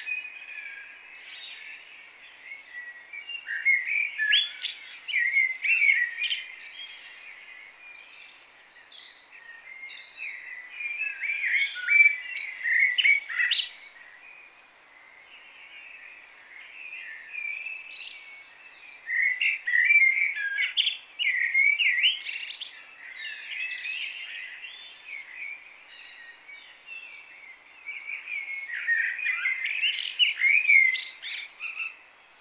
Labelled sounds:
Common Blackbird (Turdus merula)